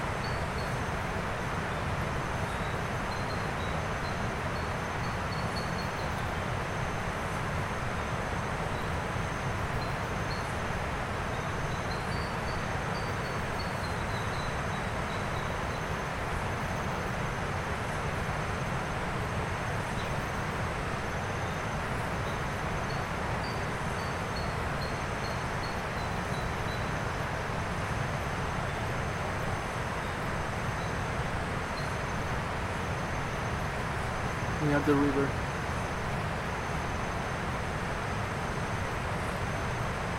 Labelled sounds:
Olive Sunbird (Cyanomitra olivacea)
- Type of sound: song